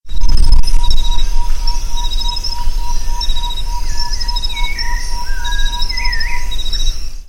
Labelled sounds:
Spotted Bamboowren (Psilorhamphus guttatus)
- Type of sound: song
- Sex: male
- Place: Estação Ecológica Juréia-Itatins, Peruíbe, São Paulo -SP, Brazil
- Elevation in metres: 130
- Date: 2012-10-19 11:00
- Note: Recorded in the high area of the ecological station